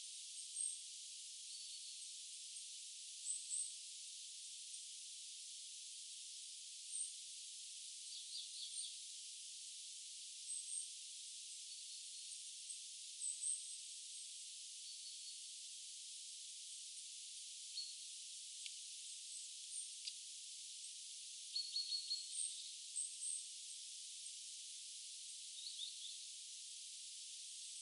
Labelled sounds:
Goldcrest (Regulus regulus)
- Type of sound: call